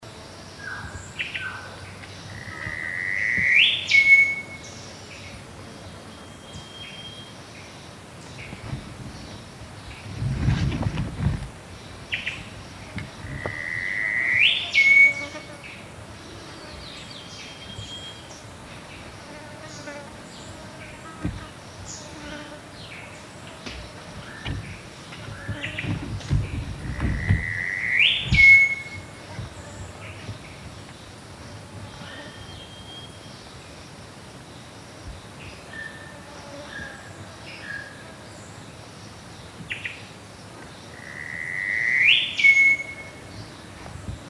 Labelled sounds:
Spangled Drongo (Dicrurus bracteatus)
- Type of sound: call or song
- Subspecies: longirostris
- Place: Baranaigasi Ridge, Makira, Solomon Islands
- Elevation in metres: 900
- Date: 2006-11-30 09:05
- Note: Id? Not seen. Tape ref. A 177-182